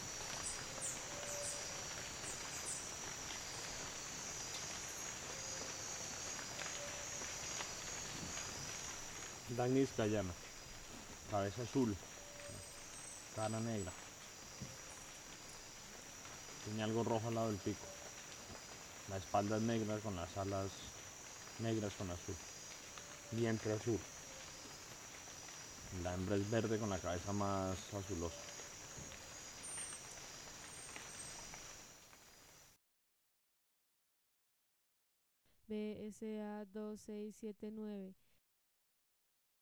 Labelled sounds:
Blue Dacnis (Dacnis cayana)